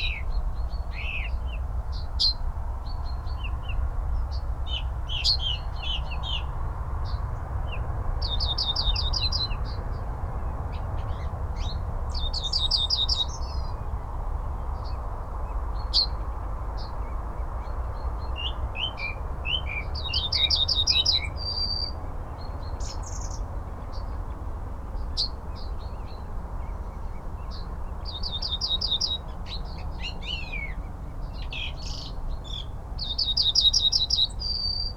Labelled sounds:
Yellowhammer (Emberiza citrinella)